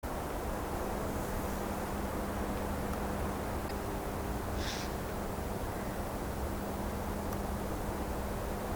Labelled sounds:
Eurasian Jay (Garrulus glandarius)
- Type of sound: call
- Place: Urzhumka, Zvenigovsky District, Mari El Republic, Russian Federation
- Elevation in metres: 60
- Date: 2014-02-15 11:00